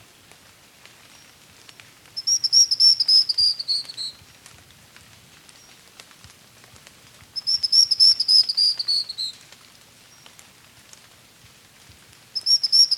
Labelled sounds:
Squamate Antbird (Myrmoderus squamosus)